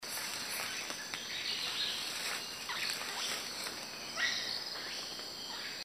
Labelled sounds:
Vulturine Parrot (Pyrilia vulturina)
- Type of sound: ? song
- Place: Belterra, PA - Bacia, Brazil
- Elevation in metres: 261
- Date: 2010-10-30 8:01